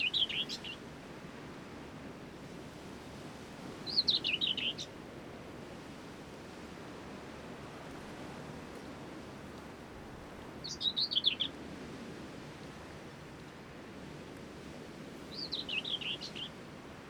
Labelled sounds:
Common Whitethroat (Curruca communis)
- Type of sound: song
- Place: Gedser Odde, Gedser Point, most southern point of Scandinavia, Denmark
- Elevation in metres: 8
- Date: 2009-05-29 15:21